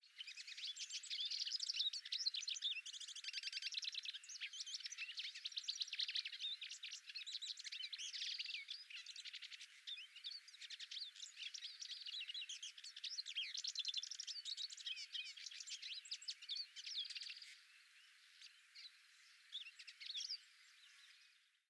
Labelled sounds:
Black-chinned Siskin (Spinus barbatus)
- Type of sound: song
- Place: Roblería - Horcón Quemado - Altos de Cantillana, Chile
- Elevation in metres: 1200
- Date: 2015-12-20 09:30